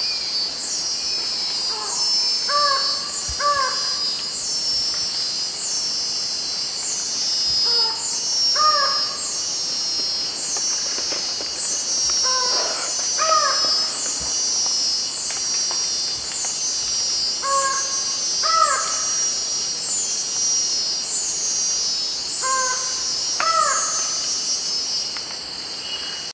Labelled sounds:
Lined Forest Falcon (Micrastur gilvicollis)
- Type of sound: call